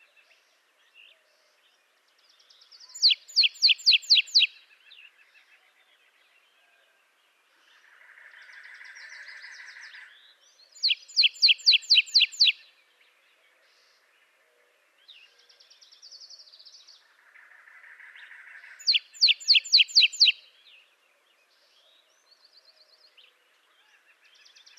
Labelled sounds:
Canyon Towhee (Melozone fusca)
- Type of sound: song